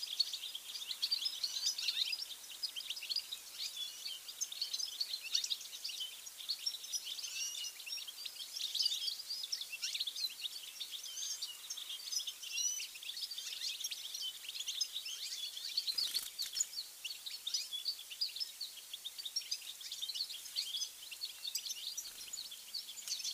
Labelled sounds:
European Goldfinch (Carduelis carduelis)